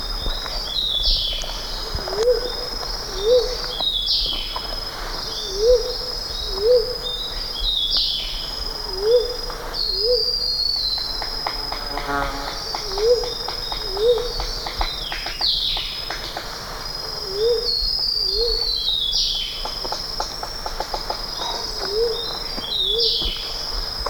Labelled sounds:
Black-naped Fruit Dove (Ptilinopus melanospilus)
- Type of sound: song
- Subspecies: melanauchen
- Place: Flores, Raren, Indonesia
- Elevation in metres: 450
- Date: 1997-08-10